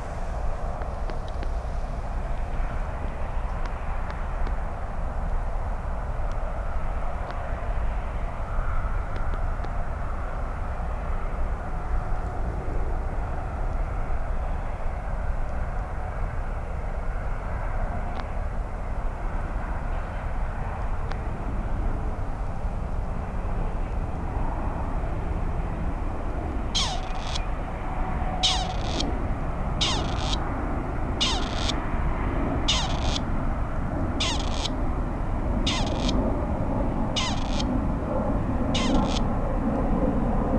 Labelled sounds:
Grey Partridge (Perdix perdix)
- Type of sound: call